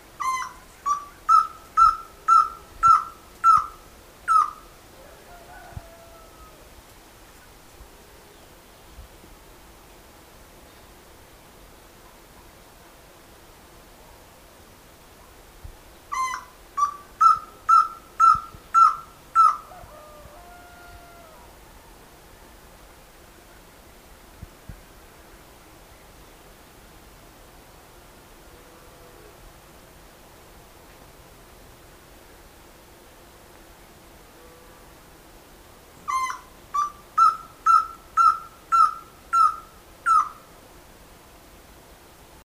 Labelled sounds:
Pale-billed Antpitta (Grallaria carrikeri)
- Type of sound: song